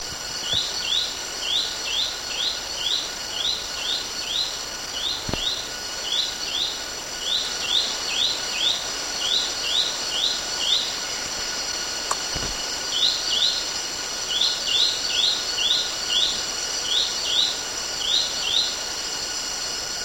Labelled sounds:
Buff-breasted Babbler (Pellorneum tickelli)
- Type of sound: song
- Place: Vu Qang, Ha Tinh Province, Vietnam